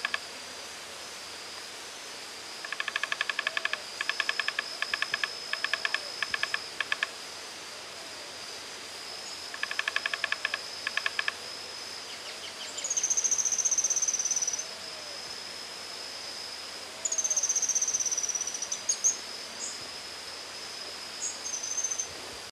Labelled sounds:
White-wedged Piculet (Picumnus albosquamatus)